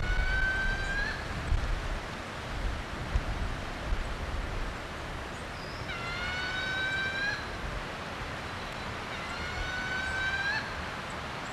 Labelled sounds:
Grey-breasted Mountain Toucan (Andigena hypoglauca)
- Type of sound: song